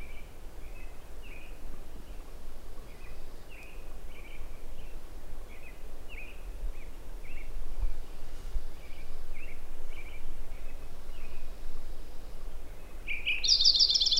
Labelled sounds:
Lincoln's Sparrow (Melospiza lincolnii)
- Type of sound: song